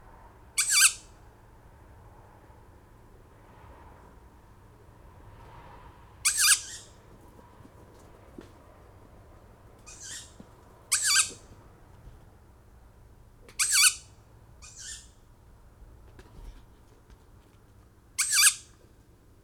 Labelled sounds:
Tawny Owl (Strix aluco)
- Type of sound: begging call
- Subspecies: sylvatica
- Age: juvenile
- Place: Helperthorpe, United Kingdom
- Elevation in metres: 80
- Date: 2012-07-20 23:20
- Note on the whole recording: Tawny owl soundscape ... two fledglings calling ... not filtered ... parabolic reflector